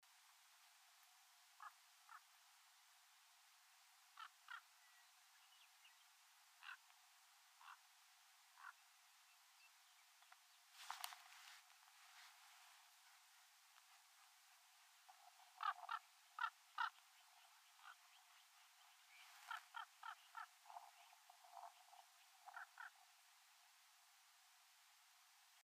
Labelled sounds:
Northern Raven (Corvus corax)
- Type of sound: call
- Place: Arteaga, Coahuila de Zaragoza, Mexico
- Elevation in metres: 2100
- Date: 2018-03-30 10:30